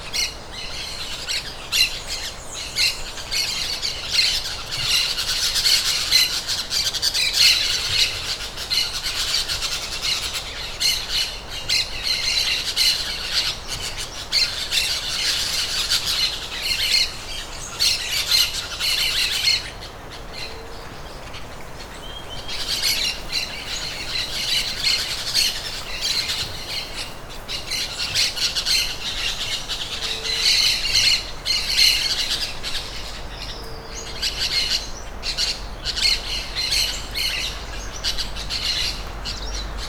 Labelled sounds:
Orange-chinned Parakeet (Brotogeris jugularis)
- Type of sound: song